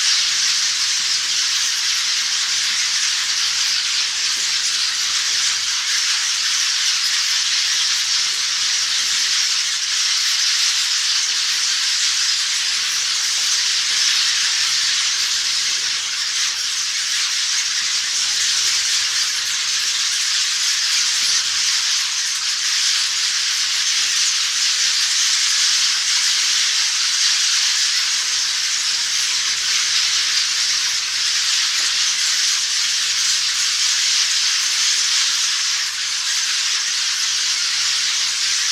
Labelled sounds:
Plume-toed Swiftlet (Collocalia affinis)